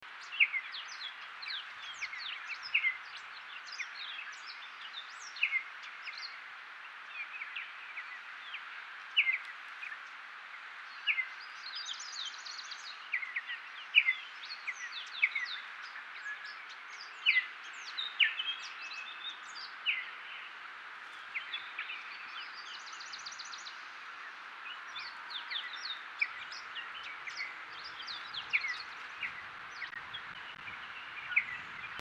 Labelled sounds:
Red-winged Starling (Onychognathus morio)
- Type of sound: call
- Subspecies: morio
- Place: Strijdom Tunnel area, Greater Tubatse Local Municipality, Southern, Limpopo, South Africa
- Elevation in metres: 750
- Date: 2019-10-30 13:50